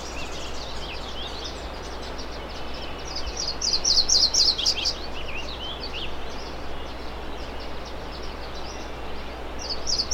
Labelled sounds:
MacGillivray's Warbler (Geothlypis tolmiei)
- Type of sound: song